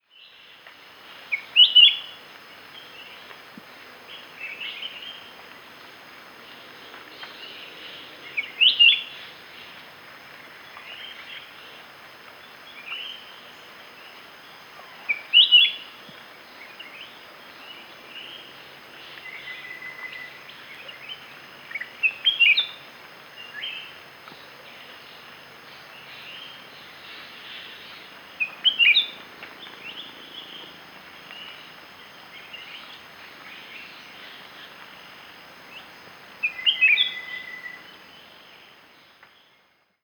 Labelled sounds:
Black-crested Bulbul (Rubigula flaviventris)
- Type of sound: song
- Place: Telecom Road, Wang Mai village, Chumphon, Thailand
- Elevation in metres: 380
- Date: 2018-10-20 12:51